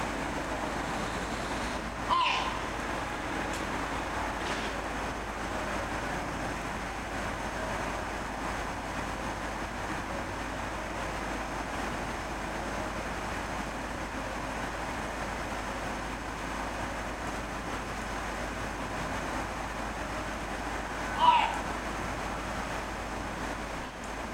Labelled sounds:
Eurasian Bittern (Botaurus stellaris)
- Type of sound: nocturnal flight call
- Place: Dunkerque, Nord, Hauts-de-France, France
- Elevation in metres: 10
- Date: 2020-11-07 18:36